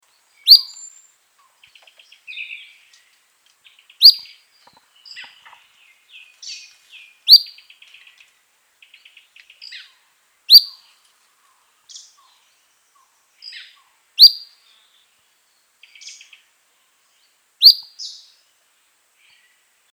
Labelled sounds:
La Sagra's Flycatcher (Myiarchus sagrae)
- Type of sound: call
- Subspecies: sagrae
- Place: Soplillar, Matanzas, Cuba
- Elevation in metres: 10
- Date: 2015-04-12